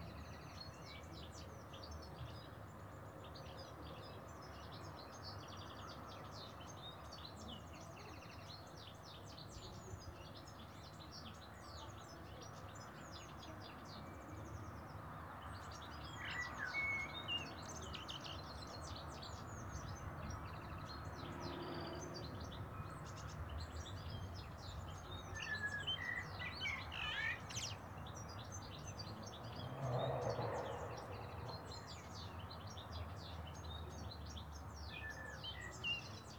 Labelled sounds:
Common Blackbird (Turdus merula)
- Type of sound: song